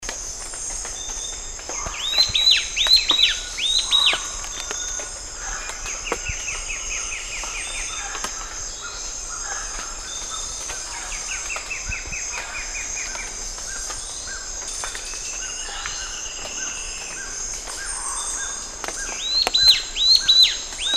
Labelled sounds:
Dot-backed Antbird (Hylophylax punctulatus)
- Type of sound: song
- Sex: female, male
- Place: Trairão, Para, Brazil
- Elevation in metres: 110
- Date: 2011-07-22 09:00